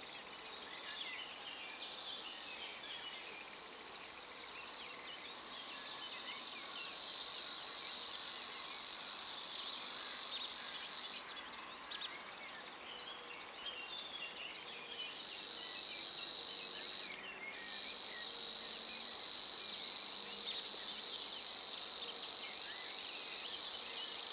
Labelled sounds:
Savi's Warbler (Locustella luscinioides)